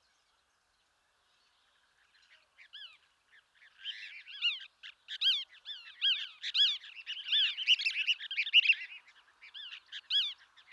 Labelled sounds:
Cassin's Kingbird (Tyrannus vociferans)
- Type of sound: song